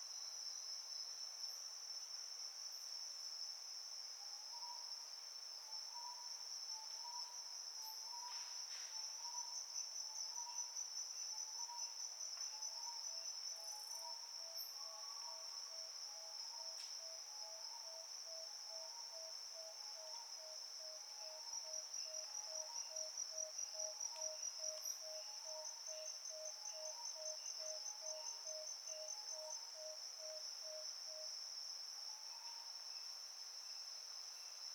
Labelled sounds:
Starred Wood Quail (Odontophorus stellatus)
- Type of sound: song